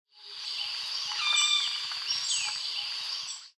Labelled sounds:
Golden-tailed Woodpecker (Campethera abingoni)
- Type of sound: call
- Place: Arusha National Park, Arusha, Tanzania
- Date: 2019-11-08 07:30